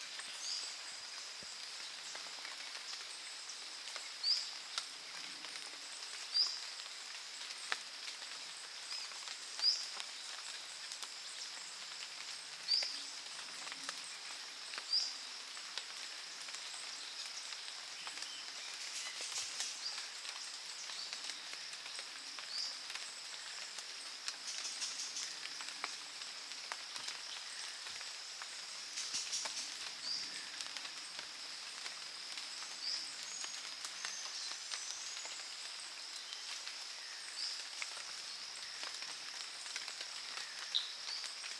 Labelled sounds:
Salvadori's Antwren (Myrmotherula minor)
- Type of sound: song